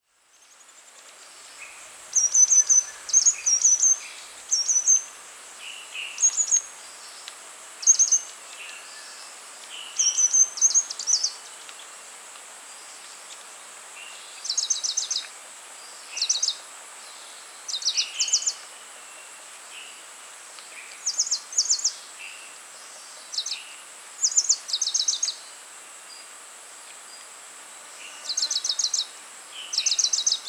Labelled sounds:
Fire-capped Tit (Cephalopyrus flammiceps)
- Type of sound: call, song
- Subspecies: olivaceus
- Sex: male
- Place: Doi Lang West Slope, Doi Pha Hom Pok National Park, Fang, Chiang Mai, Thailand
- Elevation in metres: 1700
- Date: 2019-02-23 11:15
- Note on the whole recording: While feeding, this male was letting loose a broad array of vocalisations for a good 20 minutes from a distance of 3-5 metres in a group of 2-4 males and females. I noted the female to vocalise in a separate recording. A few other species enter the fray in the final minute or two. Same birds as XC463388 & XC463389